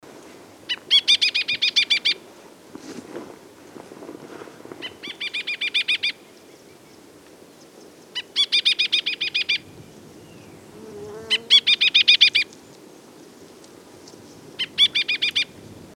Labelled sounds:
Himalayan White-browed Rosefinch (Carpodacus thura)
- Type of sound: song
- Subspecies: thura
- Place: Chele La, Haa, Bhutan
- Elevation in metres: 3800
- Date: 2019-11-18 08:48